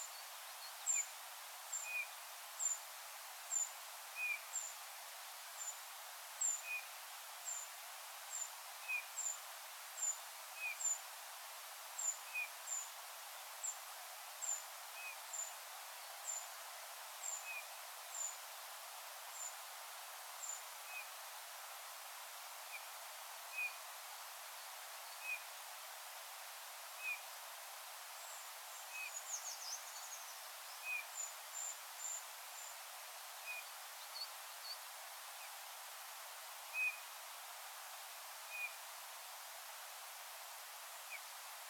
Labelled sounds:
Eurasian Bullfinch (Pyrrhula pyrrhula)
- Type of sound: call